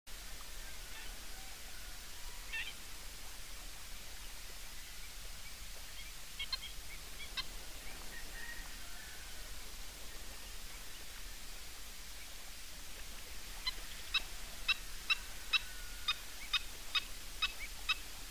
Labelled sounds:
Black-winged Stilt (Himantopus himantopus)
- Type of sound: call
- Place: salinas de bonanza, sanlúcar de barrameda, cádiz, andalucía, Spain
- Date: 2016-08-07